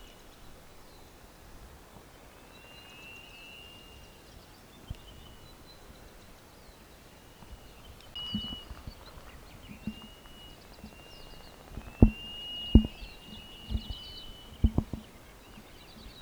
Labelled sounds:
Eastern Clapper Lark (Mirafra fasciolata)
- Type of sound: call